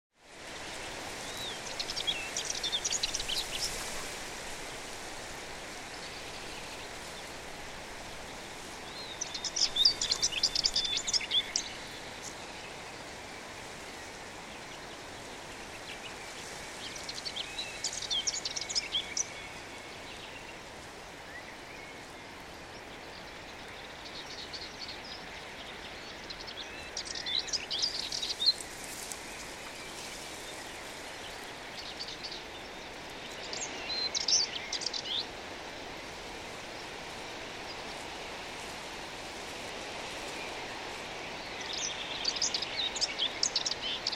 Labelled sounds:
Eastern Subalpine Warbler (Curruca cantillans)
- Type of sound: song